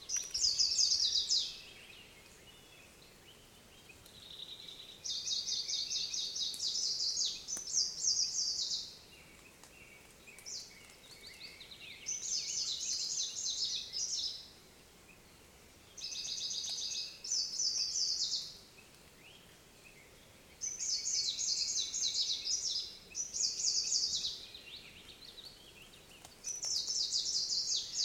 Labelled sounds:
Greenish Warbler (Phylloscopus trochiloides)
- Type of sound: song